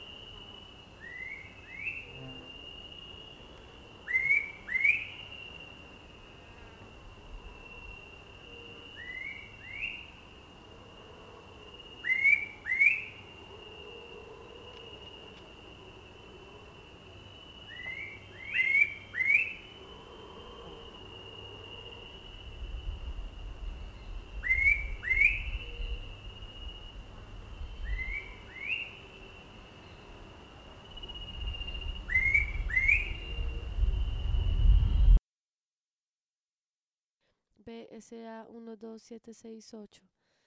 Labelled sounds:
Santa Marta Antpitta (Grallaria bangsi)
- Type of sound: song